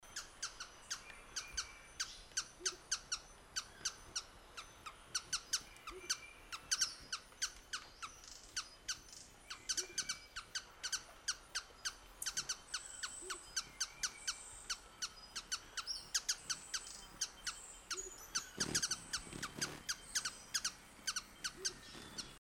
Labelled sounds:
Rufous-tailed Hummingbird (Amazilia tzacatl)
- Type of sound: call
- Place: Altos del Torreón, Altos de Cerro Azul, Panama
- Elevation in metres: 800
- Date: 2011-04-22